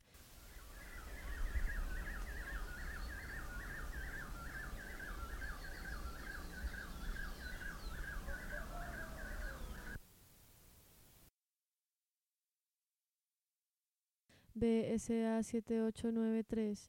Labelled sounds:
Chestnut Wood Quail (Odontophorus hyperythrus)
- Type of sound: song
- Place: Finca La Estrella, Neira, Caldas, Colombia
- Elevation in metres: 3180
- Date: 2002-02-23